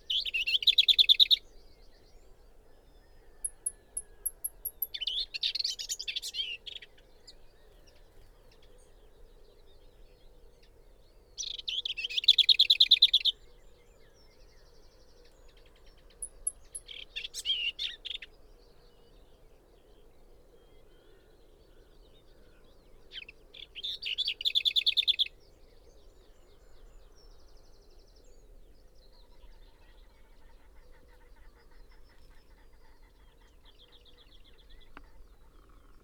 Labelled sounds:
Lesser Whitethroat (Curruca curruca)
- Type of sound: song